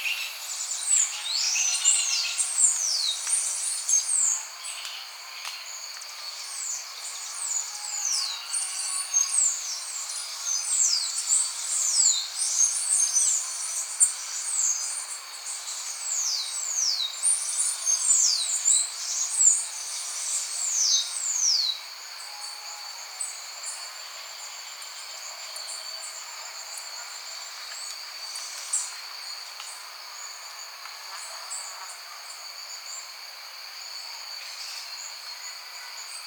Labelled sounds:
Bananaquit (Coereba flaveola)
- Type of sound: song